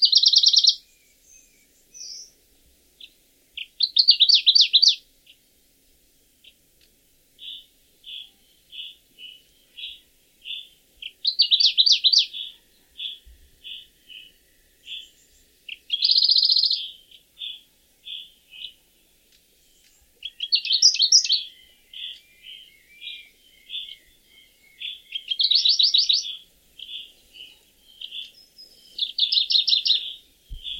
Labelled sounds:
Grey-crowned Warbler (Phylloscopus tephrocephalus)
- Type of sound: song